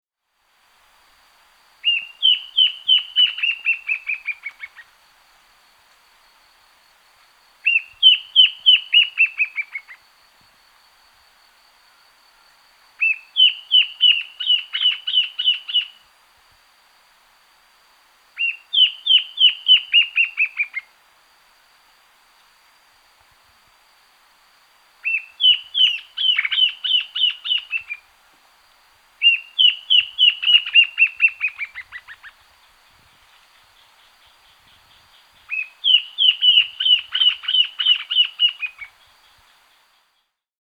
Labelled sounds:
Parker's Antbird (Cercomacroides parkeri)
- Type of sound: song
- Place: RNA Reinita Cielo Azul, San Vicente de Chucurí, Santander, Colombia, 1900m, N
- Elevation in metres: 1900
- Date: 2011-01-31 10:00